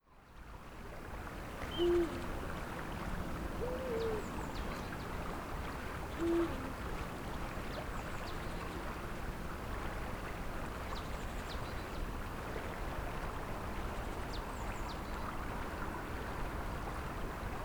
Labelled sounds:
Eurasian Eagle-Owl (Bubo bubo)
- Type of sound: song
- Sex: female, male
- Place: Ludwigsburg (near Vaihingen an der Enz), Stuttgart, Baden-Württemberg, Germany
- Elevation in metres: 200
- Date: 2019-02-09 17:21
- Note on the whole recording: Male and female singing. Early dusk. Not exact location due to conservation. Cut 1 of 3. A pair of Eurasian Eagle-Owls (Bubo bubo) at river Enz